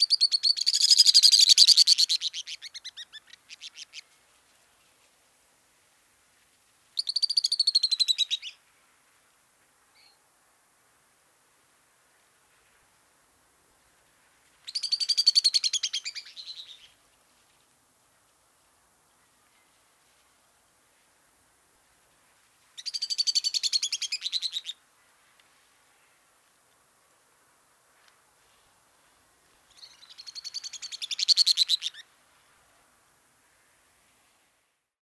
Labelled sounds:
White-throated Swift (Aeronautes saxatalis)
- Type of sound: flight call